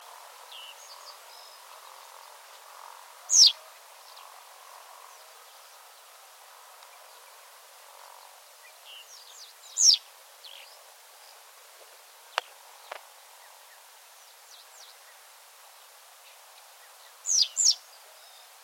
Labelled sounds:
Citrine Wagtail (Motacilla citreola)
- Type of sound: call
- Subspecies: calcarata
- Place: just outside of Gunghe, China
- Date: 2005-06-21
- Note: Previously published on AVoCet as AV5307. Certainty: 100%. ID determined by: seen; black-backed race of Citrine Wagtail, full adult. GPS: Threatened Birds of Asia. narration sounds fast